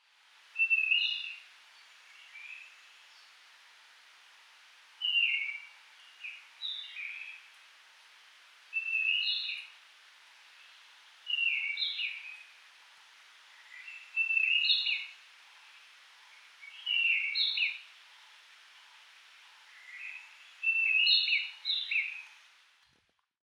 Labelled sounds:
Streaked Wren-Babbler (Gypsophila brevicaudata)
- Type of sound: song
- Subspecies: stevensi
- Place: Phou Phamarn Rock View Point, Phou Hin Poun NPA, Khammouane, Laos
- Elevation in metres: 480
- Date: 2022-03-01 06:45
- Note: Not seen singing but probably one (or both?) of the birds on XC706156, recorded shortly before in same location